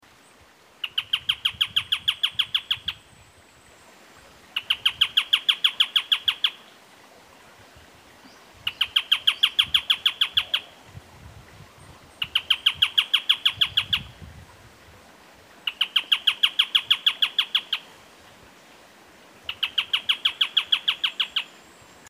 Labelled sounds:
Ochre-flanked Tapaculo (Eugralla paradoxa)
- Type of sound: song
- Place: Parque Puyehue, Chile
- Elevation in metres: 750
- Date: 2013-11-03 14:00